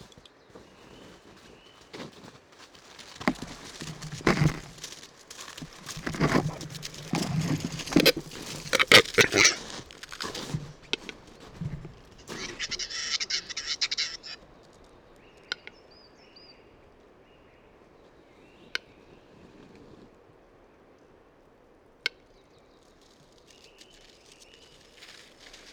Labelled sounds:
Western Capercaillie (Tetrao urogallus)